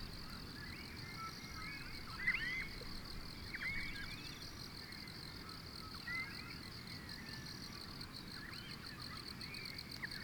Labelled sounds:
Pied Currawong (Strepera graculina)
- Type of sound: call